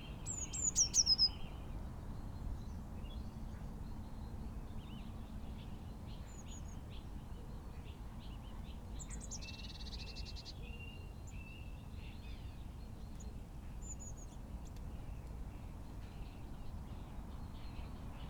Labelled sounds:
Eurasian Blue Tit (Cyanistes caeruleus)